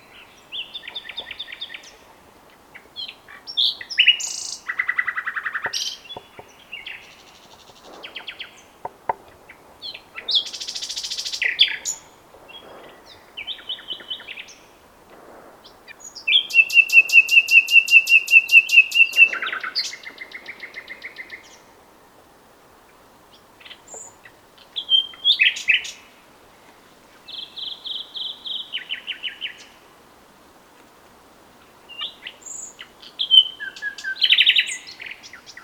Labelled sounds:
Common Nightingale (Luscinia megarhynchos)
- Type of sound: song